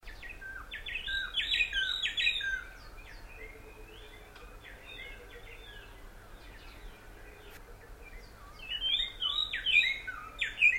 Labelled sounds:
White-browed Robin-Chat (Cossypha heuglini)
- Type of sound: song
- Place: Katima Mulilo, Zambezi Region, Namibia
- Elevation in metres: 950
- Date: 2016-09-29 05:30